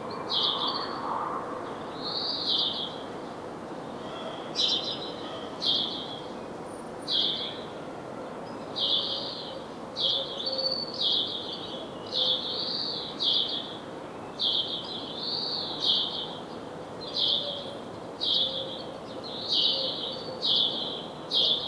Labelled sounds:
House Sparrow (Passer domesticus)
- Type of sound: call